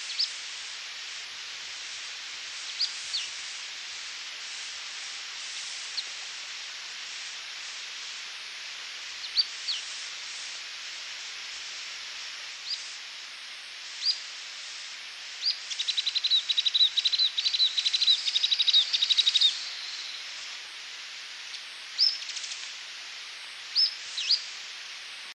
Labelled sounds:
Grey Elaenia (Myiopagis caniceps)